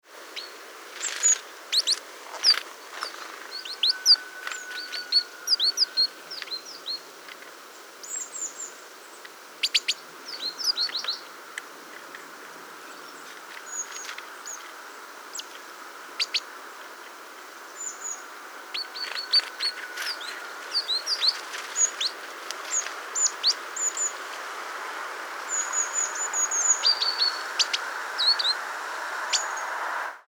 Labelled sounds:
Great Tit (Parus major)
- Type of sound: call, flight call, winter call
- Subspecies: major
- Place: Gmina Ruda-Huta (near Hniszów), chełmski, Lubelskie, Poland
- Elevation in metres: 170
- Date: 2021-01-01 13:00